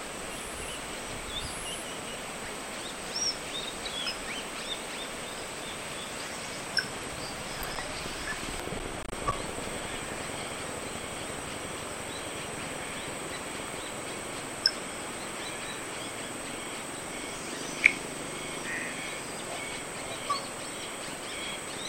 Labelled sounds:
White-necked Myna (Streptocitta albicollis)
- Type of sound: call